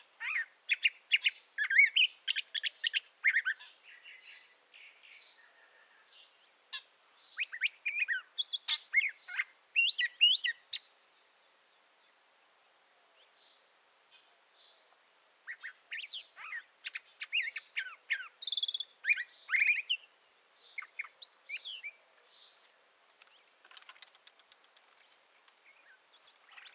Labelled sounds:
Curve-billed Thrasher (Toxostoma curvirostre)
- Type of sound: song